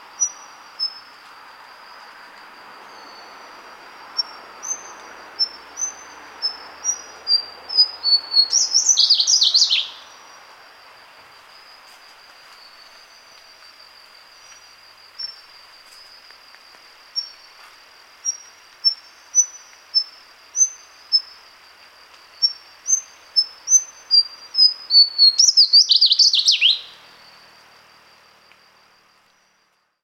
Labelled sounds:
Slaty-bellied Tesia (Tesia olivea)
- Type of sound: song